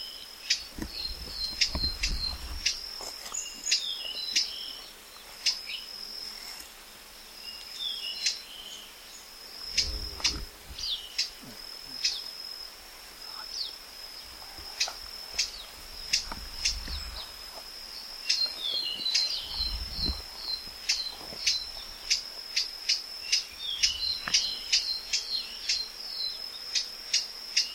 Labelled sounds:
Javan Bush Warbler (Locustella montis)
- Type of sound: call
- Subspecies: timorensis
- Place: Apui, Alor, Indonesia
- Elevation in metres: 1100
- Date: 2014-10-10 10:30